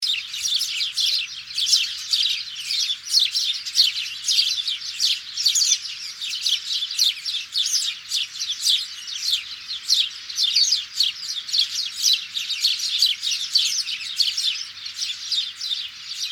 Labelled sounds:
Spanish Sparrow (Passer hispaniolensis)
- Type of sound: call
- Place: Comarca Sur (near San Bartolomé de Tirajana), Las Palmas, Canarias, Spain
- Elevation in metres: 900
- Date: 2018-10-30 13:00